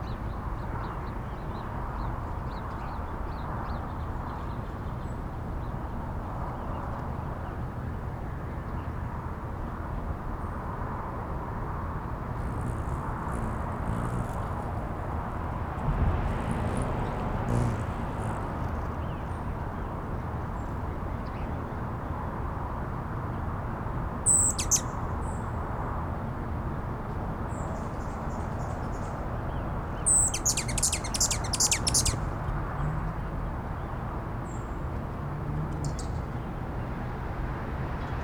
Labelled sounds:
Allen's Hummingbird (Selasphorus sasin)
- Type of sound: alarm call